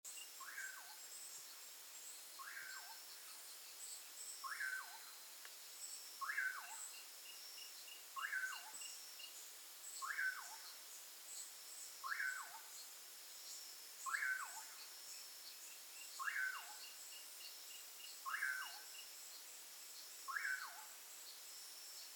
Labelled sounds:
Pauraque (Nyctidromus albicollis)
- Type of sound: song
- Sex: male
- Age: adult
- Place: Chalalán Lodge, Parque Nacional Madidi, La Paz, Bolivia
- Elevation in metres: 360
- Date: 2023-10-30 03:35
- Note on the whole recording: not seen; interval altered at 1:52, 2:35; all from one spot, probably the same bird, different song types (slightly)